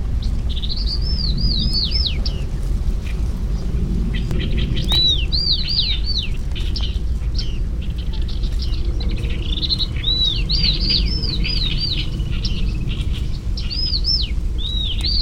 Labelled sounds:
Vinous-throated Parrotbill (Sinosuthora webbiana)
- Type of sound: song